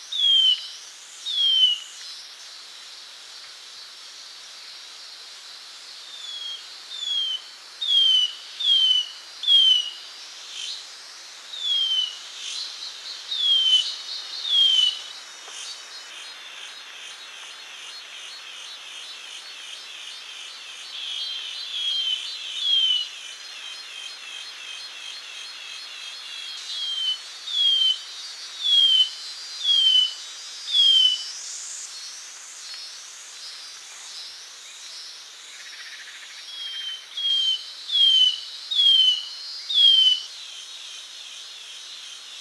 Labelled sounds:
Alagoas Antwren (Myrmotherula snowi)